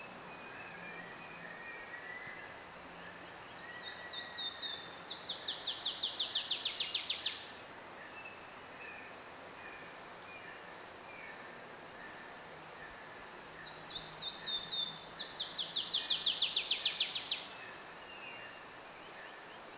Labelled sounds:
Buff-rumped Warbler (Myiothlypis fulvicauda)
- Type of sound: song